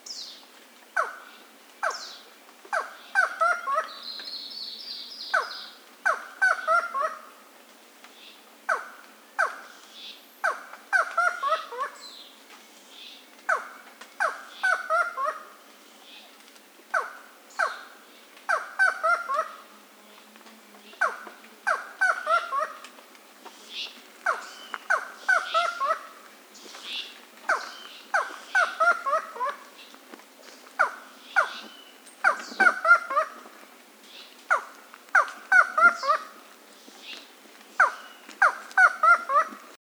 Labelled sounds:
Cryptic Forest Falcon (Micrastur mintoni)